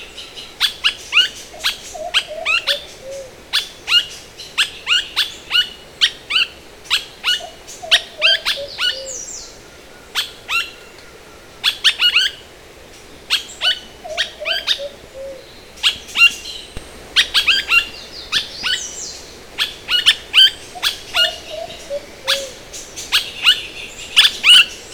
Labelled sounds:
White-eyed Foliage-gleaner (Automolus leucophthalmus)